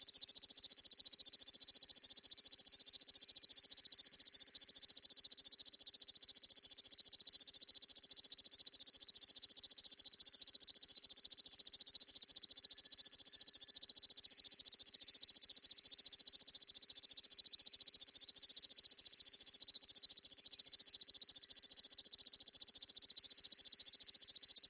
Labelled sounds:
River Warbler (Locustella fluviatilis)
- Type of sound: song